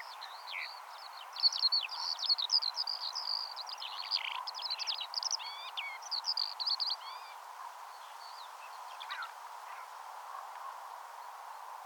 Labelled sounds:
Eurasian Skylark (Alauda arvensis)
- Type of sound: song